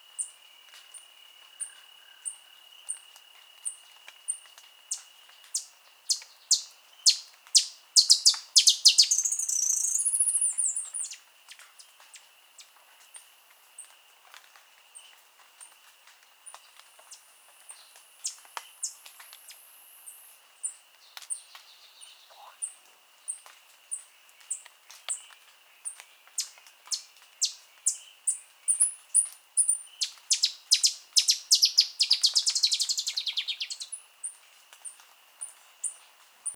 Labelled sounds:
Common Bush Tanager (Chlorospingus flavopectus)
- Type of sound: song